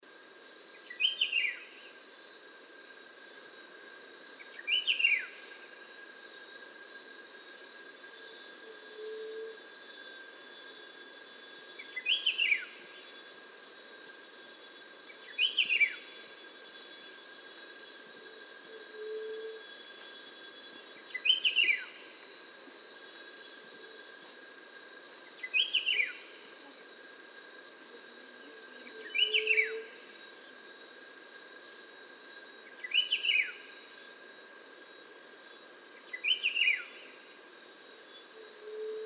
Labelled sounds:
Rufous-browed Peppershrike (Cyclarhis gujanensis)
- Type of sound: song
- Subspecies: nicaraguae
- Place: Paval, Chiapas, Mexico
- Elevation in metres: 400
- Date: 2015-03-29 09:47